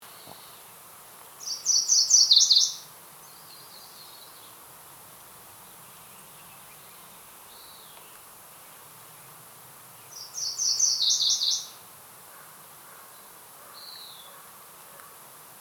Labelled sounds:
MacGillivray's Warbler (Geothlypis tolmiei)
- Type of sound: song
- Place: Carson City, Douglas County, Nevada, United States
- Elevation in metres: 2400
- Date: 2021-07-07 06:00